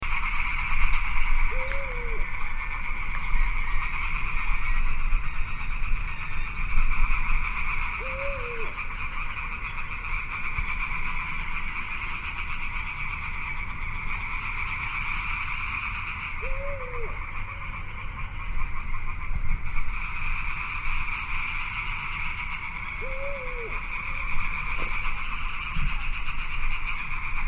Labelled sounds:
Eurasian Eagle-Owl (Bubo bubo)
- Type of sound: song
- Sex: female
- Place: Joyeux, Ain, Auvergne-Rhône-Alpes, France
- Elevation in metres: 280
- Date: 2018-04-21 21:30